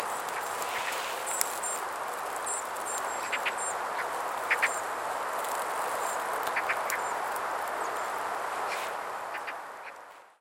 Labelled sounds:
Pallas's Rosefinch (Carpodacus roseus)
- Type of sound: flight call
- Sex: male
- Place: West Daejeon, South Korea
- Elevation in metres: 60
- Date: 2013-03-02 09:59
- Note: Calls of a bird in flight near riverbank. Recording filtered